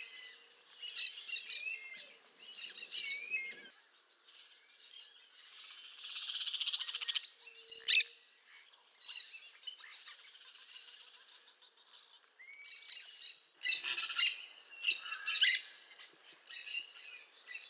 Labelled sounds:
Yellow-chevroned Parakeet (Brotogeris chiriri)
- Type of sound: call